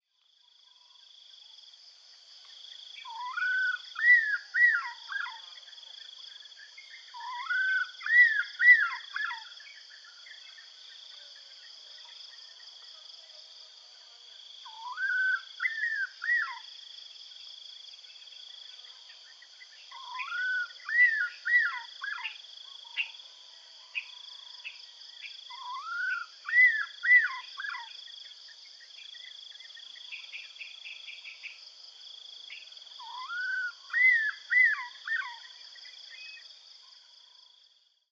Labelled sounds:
Stork-billed Kingfisher (Pelargopsis capensis)
- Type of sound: song
- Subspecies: malaccensis
- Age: adult
- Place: Tanjung Karang, Selangor, Malaysia
- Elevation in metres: 0
- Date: 2023-04-22 07:30